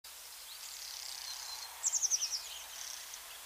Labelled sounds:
Mistle Thrush (Turdus viscivorus)
- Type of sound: flight call
- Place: refugio de la serpiente, estepa, Sevilla, Andalucía, Spain
- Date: 2015-12-21